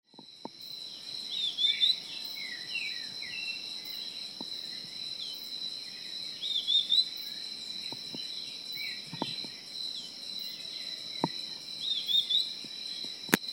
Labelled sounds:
Maranon Thrush (Turdus maranonicus)
- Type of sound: song
- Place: Zumba, Zamora Chinchipe, Ecuador
- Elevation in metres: 1800
- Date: 2016-02-16 06:00